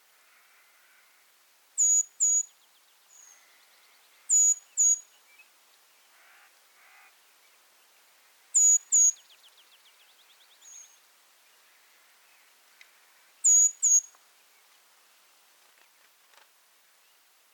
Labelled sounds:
Brown Creeper (Certhia americana)
- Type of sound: call